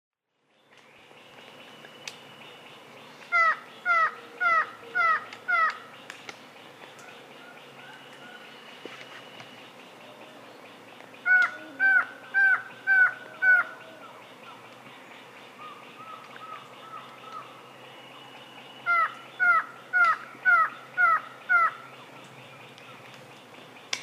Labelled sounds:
White-shouldered Antshrike (Thamnophilus aethiops)
- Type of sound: song
- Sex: male
- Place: Estrada da Mineradora Sinop, Mato Grosso, Brazil
- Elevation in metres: 320
- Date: 2016-07-31 06:30